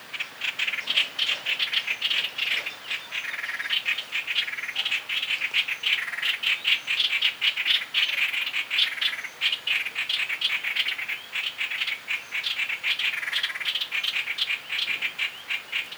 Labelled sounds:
Terrestrial Brownbul (Phyllastrephus terrestris)
- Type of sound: alarm call, call
- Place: Victoria Falls, Hwange, Matabeleland North Province, Zimbabwe
- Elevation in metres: 950
- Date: 2022-11-25 06:00